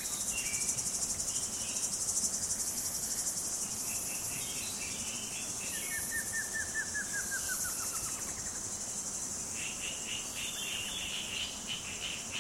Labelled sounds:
Plain Antvireo (Dysithamnus mentalis)
- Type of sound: song